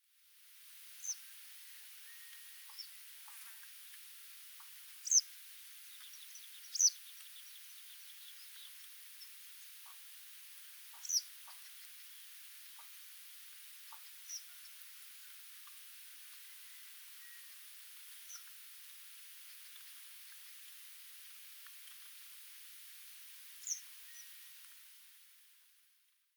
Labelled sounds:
Eastern Yellow Wagtail (Motacilla tschutschensis)
- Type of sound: flight call
- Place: Hat Kanxa, Vientiane Prefecture, Laos
- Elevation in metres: 170
- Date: 2022-02-07 09:00